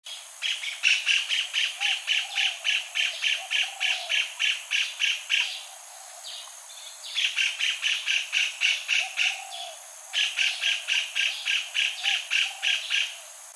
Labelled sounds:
White-throated Kingfisher (Halcyon smyrnensis)
- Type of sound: call
- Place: Tambon Ban Pao, Amphoe Mueang Lampang, Chang Wat Lampang, Thailand
- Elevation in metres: 280
- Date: 2017-07-28 17:30